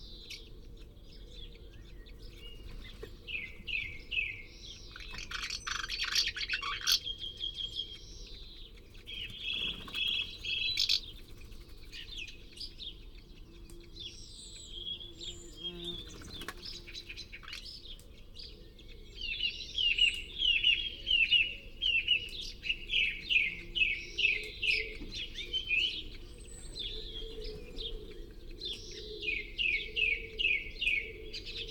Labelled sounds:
Common House Martin (Delichon urbicum)